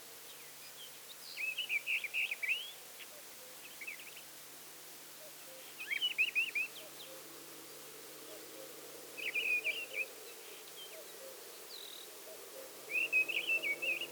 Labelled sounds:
Mistle Thrush (Turdus viscivorus)